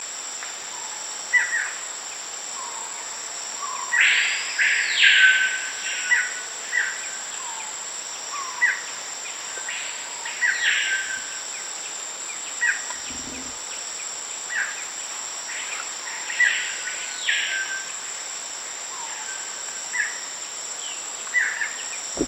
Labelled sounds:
Mouse-colored Antshrike (Thamnophilus murinus)
- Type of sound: call
- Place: 'piste Armontabo', piste de Saut Maripa, Saint-Georges, French Guiana
- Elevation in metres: 90
- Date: 2019-01-26 11:00